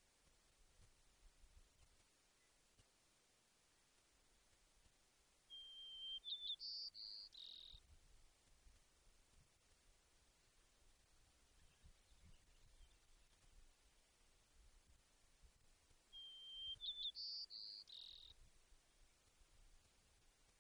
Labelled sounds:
White-crowned Sparrow (Zonotrichia leucophrys)
- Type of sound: song